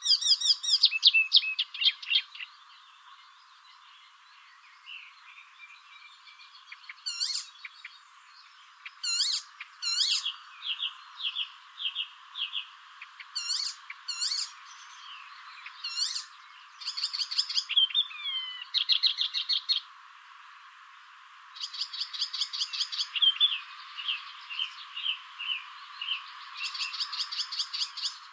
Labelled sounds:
Icterine Warbler (Hippolais icterina)
- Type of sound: song